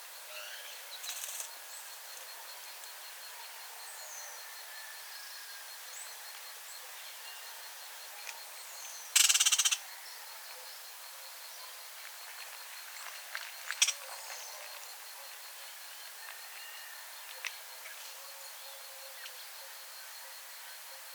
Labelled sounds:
Streak-backed Oriole (Icterus pustulatus)
- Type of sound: call
- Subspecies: pustulatus
- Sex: male
- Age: adult
- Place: Tres de Mayo, Emiliano Zapata, Morelos, Mexico
- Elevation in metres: 1500
- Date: 2020-07-26 08:00